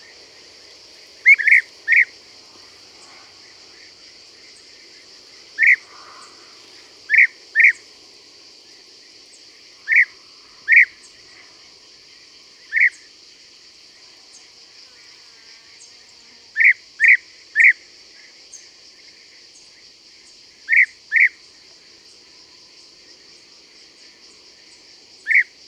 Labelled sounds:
European Bee-eater (Merops apiaster)